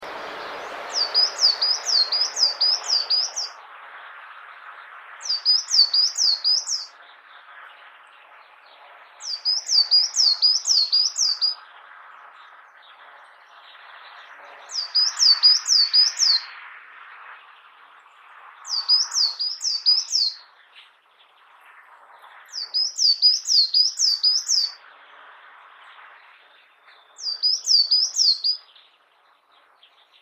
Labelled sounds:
Coal Tit (Periparus ater)
- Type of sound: song
- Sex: male
- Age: adult
- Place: Vallès Oriental (near Granollers), Barcelona, Catalunya, Spain
- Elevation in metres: 140
- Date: 2020-03-26 18:00